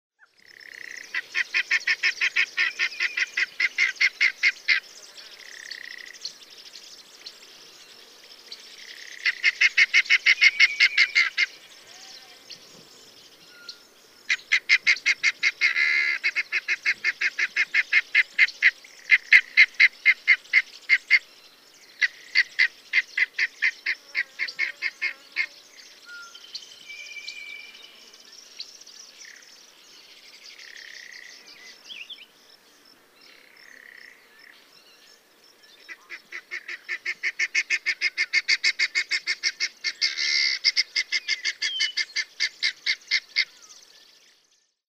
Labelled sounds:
Helmeted Guineafowl (Numida meleagris)
- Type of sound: call
- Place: South of Swellendam, Western Cape, South Africa
- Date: 2017-09-28 16:00